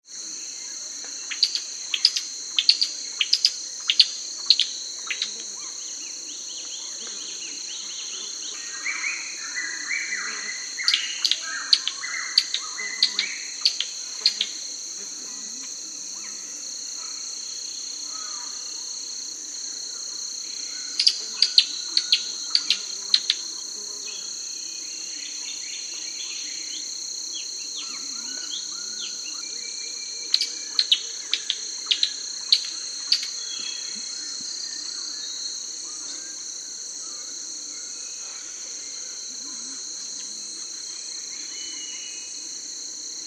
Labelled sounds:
Lowland Peltops (Peltops blainvillii)
- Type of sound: call
- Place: Taja, Papua, Indonesia
- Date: 2009-08-05